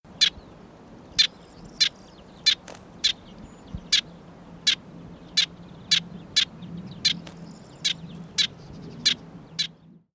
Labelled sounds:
Balearic Warbler (Curruca balearica)
- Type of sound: call
- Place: Migjorn (near Portocolom), Illes Balears, Illes Balears, Spain
- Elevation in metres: 20
- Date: 2018-04-10 09:30
- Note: same ind. as XC411040